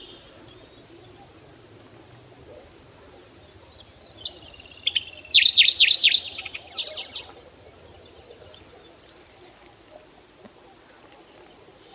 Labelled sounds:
Middendorff's Grasshopper Warbler (Helopsaltes ochotensis)
- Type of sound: song